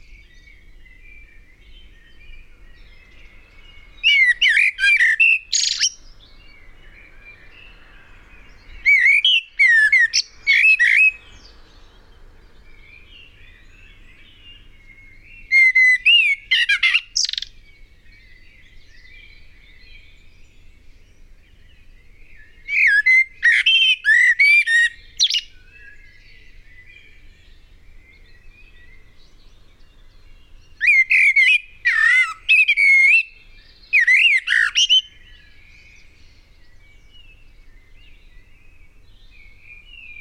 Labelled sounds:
Common Blackbird (Turdus merula)
- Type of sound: song